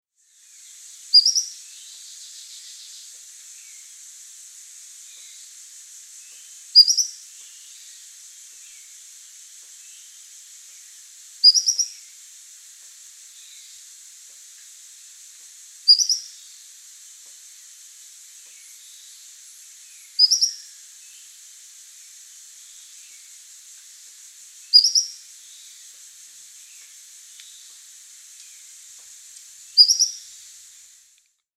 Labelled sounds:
Tropical Kingbird (Tyrannus melancholicus)
- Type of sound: short song
- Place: RNA El Paujil, Santander, Colombia
- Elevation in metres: 310
- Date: 2011-02-03 11:00